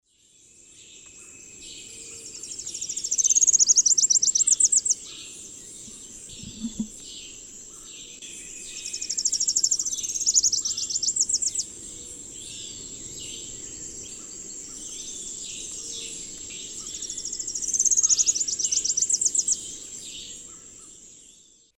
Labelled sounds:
Tropical Parula (Setophaga pitiayumi)
- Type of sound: song
- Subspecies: pacifica
- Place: Manabí: Río Ayampe, Ecuador
- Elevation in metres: 50